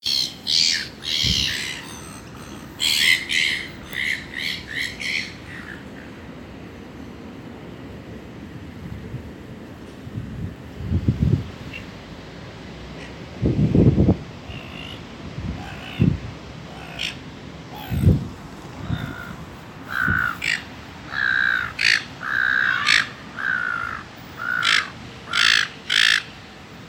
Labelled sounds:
Silver Gull (Chroicocephalus novaehollandiae)
- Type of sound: call
- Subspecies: novaehollandiae
- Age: adult
- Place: Belmore Park (near Haymarket), City of Sydney, New South Wales, Australia
- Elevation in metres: 20
- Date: 2022-03-26 07:12
- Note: bird aggressively defending food source